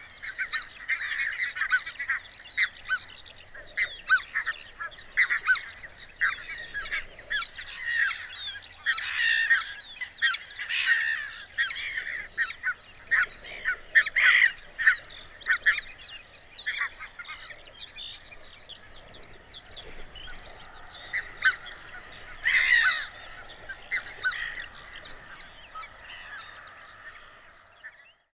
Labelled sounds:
Red-breasted Goose (Branta ruficollis)
- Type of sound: call